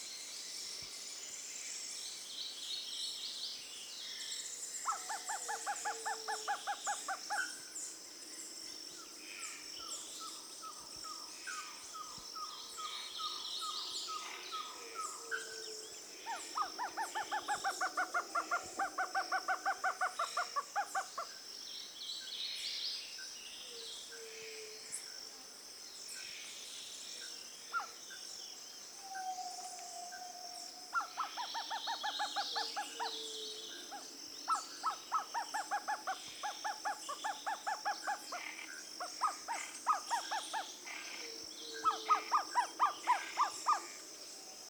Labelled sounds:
Green-backed Trogon (Trogon viridis)
- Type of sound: song